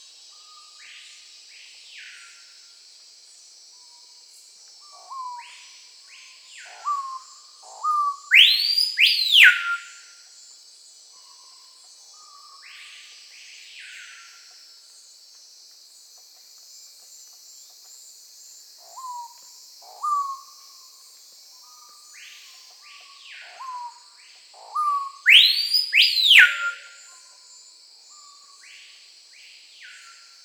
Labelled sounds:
Screaming Piha (Lipaugus vociferans)
- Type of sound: song